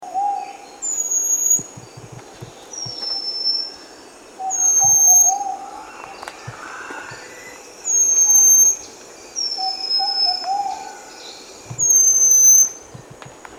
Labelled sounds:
Southern Nightingale-Wren (Microcerculus marginatus)
- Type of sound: call
- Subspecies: luscinia
- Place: Puntarenas, Costa Rica
- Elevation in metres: 260
- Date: 2019-07-26 06:30